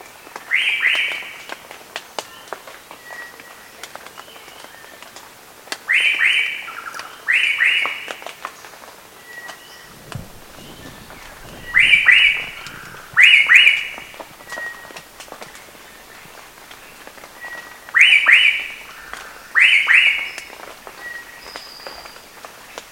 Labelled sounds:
Fülleborn's Boubou (Laniarius fuelleborni)
- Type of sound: call
- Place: Dibililo camp, Mafwemiro forest, Mpwapwa, Dodoma Region, Tanzania
- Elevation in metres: 1972
- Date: 2019-06-03 07:03
- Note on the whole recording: Not raining but a lot of fruits, seeds, twigs, and leaves dropping to the ground! Single but typical song and call. Volume increase appælied in Audacity